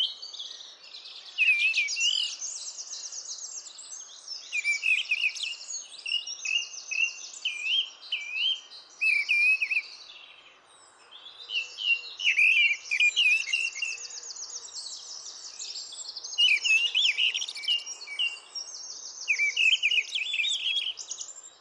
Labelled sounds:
Mistle Thrush (Turdus viscivorus)
- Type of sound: song